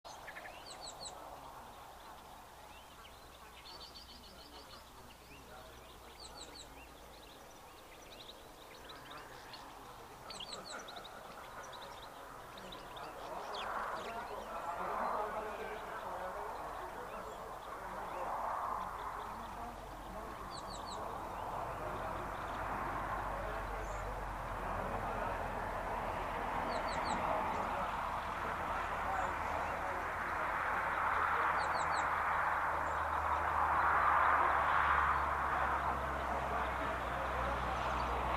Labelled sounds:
Great Tit (Parus major)
- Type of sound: alarm call, call
- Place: refugio de la serpiente, estepa, Sevilla, Andalucía, Spain
- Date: 2015-01-10
- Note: In a bird feeder. Mountains with forest of Pinus Alepensis. En un comedero de pájaros. Montes con bosque de Pinus alepensis